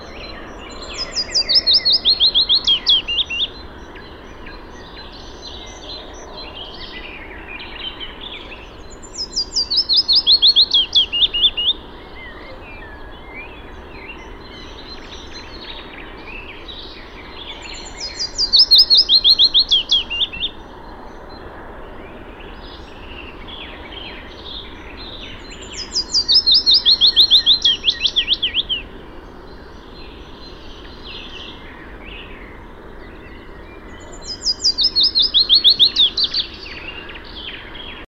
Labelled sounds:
Willow Warbler (Phylloscopus trochilus)
- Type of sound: song